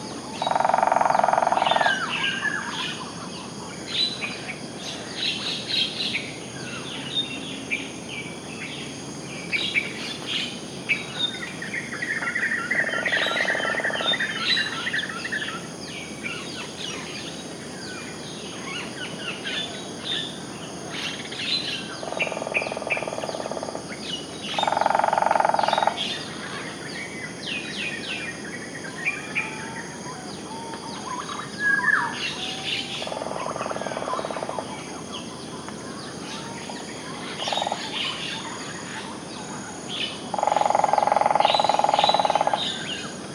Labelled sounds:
Rufous Woodpecker (Micropternus brachyurus)